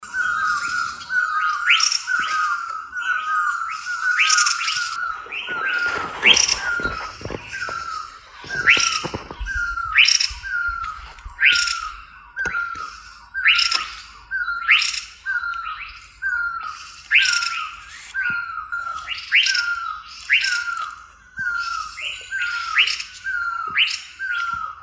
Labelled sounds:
Coral-billed Scimitar Babbler (Pomatorhinus ferruginosus)
- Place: Bali, Zhemgang District, Bhutan
- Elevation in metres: 1300
- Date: 2021-03-25 07:00